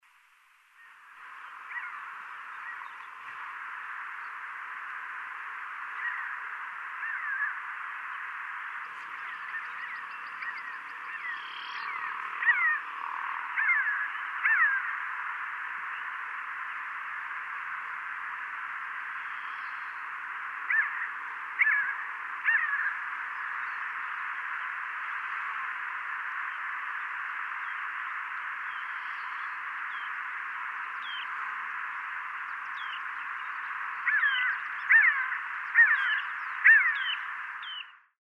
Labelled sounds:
Jackal Buzzard (Buteo rufofuscus)
- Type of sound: call
- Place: Sani Pass road, Kwazulu-Natal, South Africa
- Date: 2014-10-28 11:00